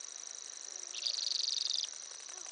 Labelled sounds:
Common Grasshopper Warbler (Locustella naevia)
- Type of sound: alarm call, countersong, song
- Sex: female
- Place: Forêt Domaniale de Rambouillet (near Gambaiseuil), Yvelines, Île-de-France, France
- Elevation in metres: 170
- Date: 2020-06-26 21:30